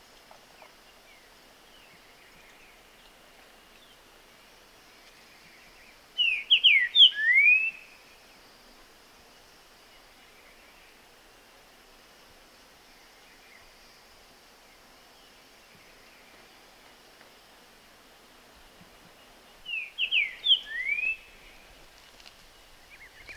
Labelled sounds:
Green-winged Saltator (Saltator similis)
- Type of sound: song